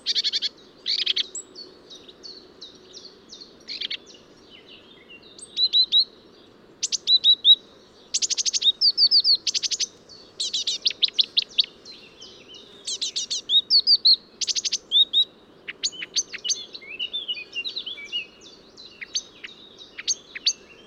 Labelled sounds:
Marsh Warbler (Acrocephalus palustris)
- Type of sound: song